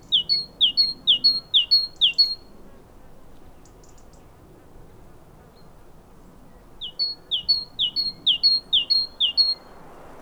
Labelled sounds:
Great Tit (Parus major)
- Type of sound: song